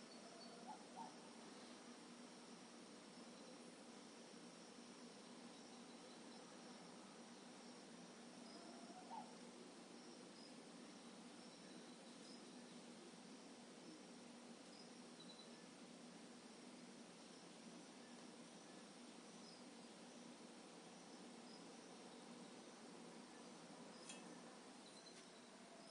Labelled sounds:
Tropical Screech Owl (Megascops choliba)
- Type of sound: song